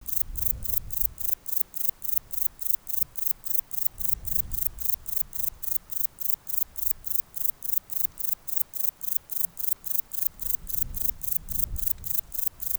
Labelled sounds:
Grey Bush-Cricket (Platycleis albopunctata)
- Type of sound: calling song
- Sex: male
- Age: adult
- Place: Bretagne, Crozon, W. Lost Marc'h, France
- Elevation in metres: 40
- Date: 1992-07-29
- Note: Individual: , , social: m